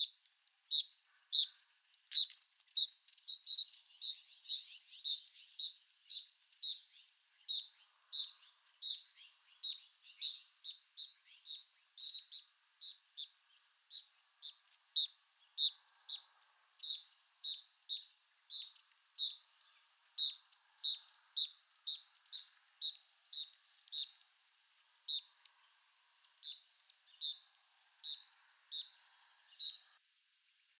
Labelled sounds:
Canyon Wren (Catherpes mexicanus)
- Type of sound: call